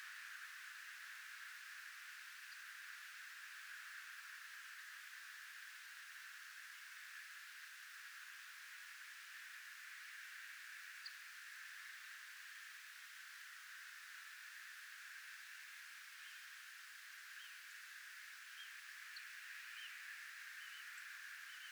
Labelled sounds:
Ortolan Bunting (Emberiza hortulana)
- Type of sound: flight call, nocturnal flight call
- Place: Aljarafe (near Sanlúcar la Mayor), Sevilla, Andalucía, Spain
- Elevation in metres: 140
- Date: 2023-11-01 01:30
- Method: in the hand